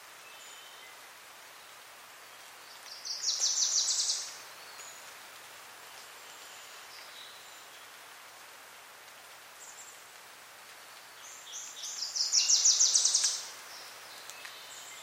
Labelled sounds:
Wilson's Warbler (Cardellina pusilla)
- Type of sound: song
- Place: Point No Point Trail, Hansville, Kitsap County, Washington, United States
- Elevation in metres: 10
- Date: 2015-05-23 12:48
- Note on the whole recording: Bright male singing from a single small deciduous tree about 3-5 meters off the ground. Habitat: dense mixed-woods forest high above Puget Sound, following the Point No Point Trail. Multiple individuals were seen and heard throughout the area, two other males were sighted within meters of the one featured in this recording. This individual sang consistently for a few minutes from one tree about 7-10 meters from me, just off the trail. Weather conditions: overcast, cool, light rain, occasional breeze